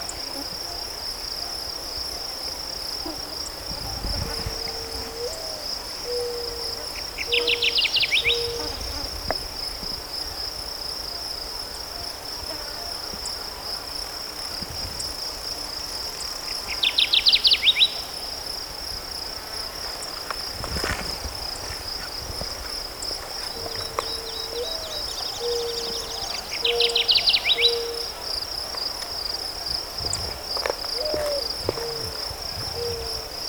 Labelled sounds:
Kirtland's Warbler (Setophaga kirtlandii)
- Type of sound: song